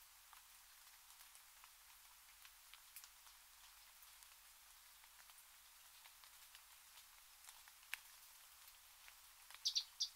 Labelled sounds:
Blyth's Reed Warbler (Acrocephalus dumetorum)